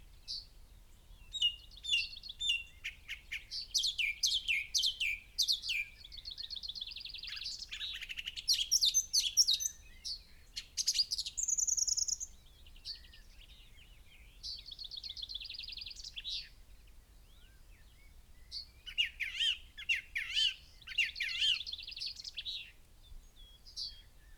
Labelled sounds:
Song Thrush (Turdus philomelos)
- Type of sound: song